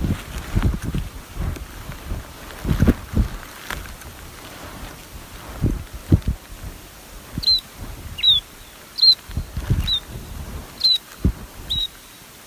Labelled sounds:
Yellow-bridled Finch (Melanodera xanthogramma)
- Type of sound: song